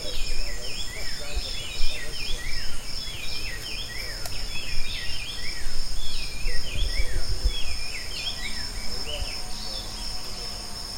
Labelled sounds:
White-breasted Wood Wren (Henicorhina leucosticta)
- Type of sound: song
- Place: vereda Pajonal, Anorí, Antioquia, Colombia
- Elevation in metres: 900
- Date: 2016-04-06 06:00
- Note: One individual (probably a male) was heard on understory in forest interior of foothill forest near Porce III Dam. Recording distance was 10 meters